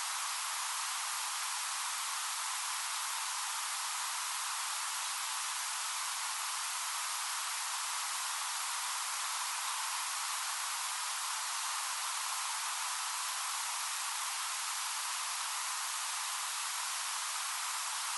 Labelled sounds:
Tawny Owl (Strix aluco)
- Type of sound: call